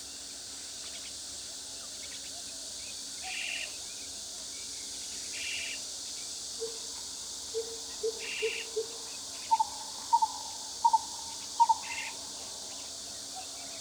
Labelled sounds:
Lesser Coucal (Centropus bengalensis)
- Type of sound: song